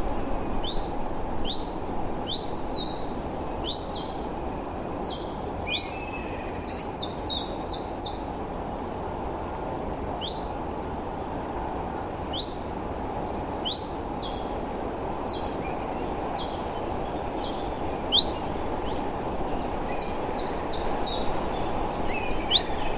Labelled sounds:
Western Marsh Harrier (Circus aeruginosus)
- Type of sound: call